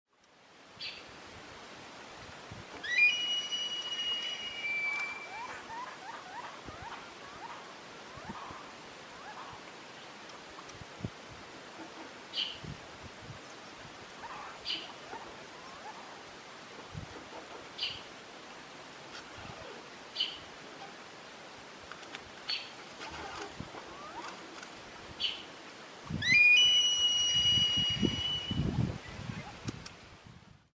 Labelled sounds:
Great Black Hawk (Buteogallus urubitinga)
- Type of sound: song
- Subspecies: urubitinga
- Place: Reserva Natural La Ceiba (Zapotillo - Loja) Cabeza de Toro, Ecuador
- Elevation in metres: 460
- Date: 2014-10-03 11:00
- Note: After of this bird sang, a squirel (Sciurus stramineus) made a sound of alarm